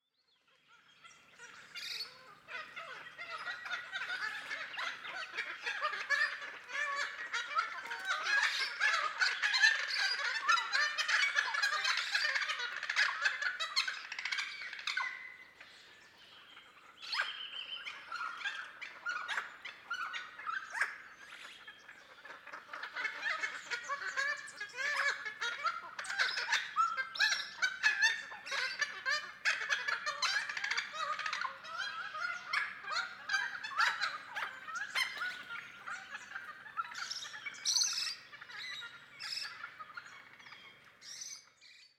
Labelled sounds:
Noisy Friarbird (Philemon corniculatus)
- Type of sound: song
- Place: Bogee, New South Wales, Australia
- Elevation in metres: 500
- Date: 2013-11-21 16:30
- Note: Large numbers of this species feeding in flowering ironbark trees along with Musk Lorikeets